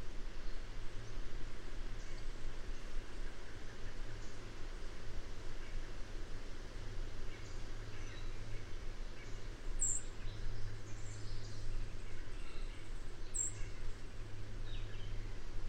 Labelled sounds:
White-throated Sparrow (Zonotrichia albicollis)